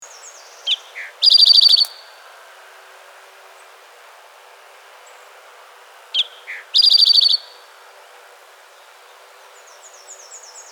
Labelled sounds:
Eastern Towhee (Pipilo erythrophthalmus)
- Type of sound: song
- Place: Hampshire Co., Massachussetts, United States
- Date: 2008-06-20 10:50